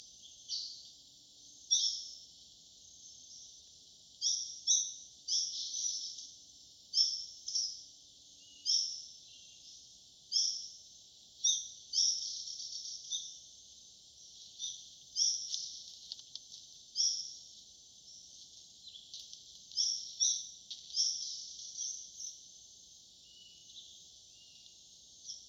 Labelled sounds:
Siberian Blue Robin (Larvivora cyane)
- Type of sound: call, duet, flight call
- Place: Rifle Range Link, CCNR, Singapore
- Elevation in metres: 50
- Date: 2022-10-13 07:41